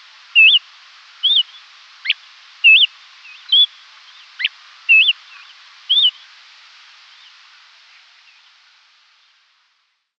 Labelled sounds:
Yellow-bridled Finch (Melanodera xanthogramma)
- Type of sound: song